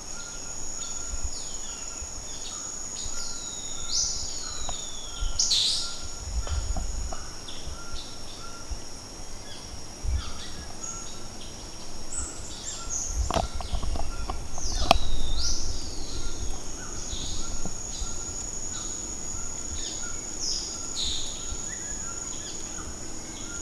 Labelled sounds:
Red-headed Manakin (Ceratopipra rubrocapilla)
- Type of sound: song